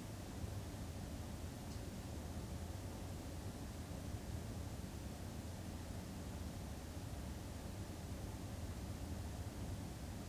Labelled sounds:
Eurasian Eagle-Owl (Bubo bubo)